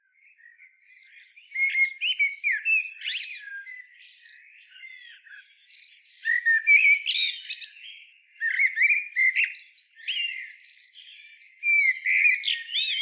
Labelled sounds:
Common Blackbird (Turdus merula)
- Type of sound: song
- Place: Essen-Werden, Ruhrgebiet, Nordrhein-Westfalen, Germany
- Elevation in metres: 90
- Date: 2016-07-14 04:48